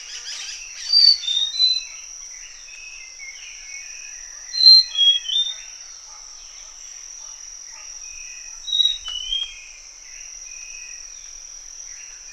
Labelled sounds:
Furtive Flycatcher (Ficedula disposita)
- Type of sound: song